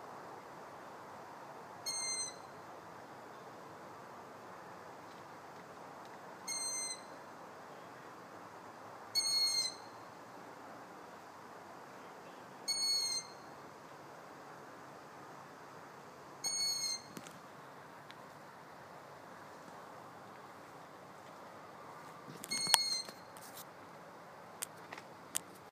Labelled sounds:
Long-eared Owl (Asio otus)
- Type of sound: call